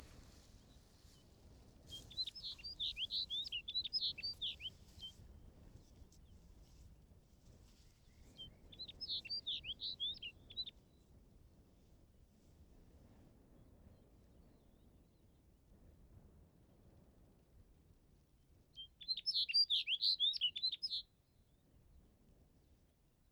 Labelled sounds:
McKay's Bunting (Plectrophenax hyperboreus)
- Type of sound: song
- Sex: male
- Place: St. Matthew Island, Alaska, United States
- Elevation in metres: 100
- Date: 2015-07-03 10:50
- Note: High Pass Filter: 1500 hz -6db Time is Alaska Standard Time